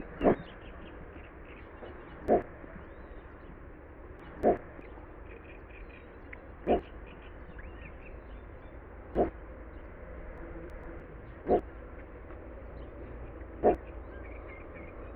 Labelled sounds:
Little Bittern (Ixobrychus minutus)
- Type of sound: territorial call
- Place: Diaccia Botrona marsh, Castiglione della Pescaia, Italy
- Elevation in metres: 0
- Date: 2010-06-16 19:30
- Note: male cached in a thick reed-bed